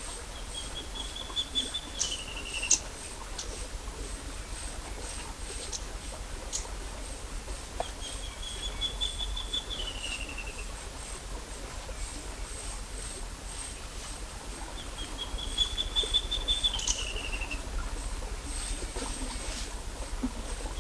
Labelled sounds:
Rufous-faced Antbird (Myrmelastes rufifacies)
- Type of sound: call